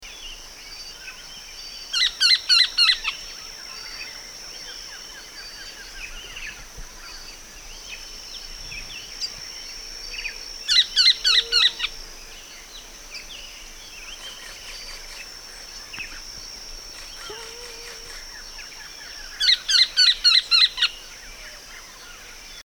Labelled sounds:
Rusty-backed Spinetail (Cranioleuca vulpina)
- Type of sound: song
- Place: Piso Firme, San Ignacio, José Miguel de Velasco, Departamento de Santa Cruz, Bolivia
- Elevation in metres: 170
- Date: 2019-12-20 05:51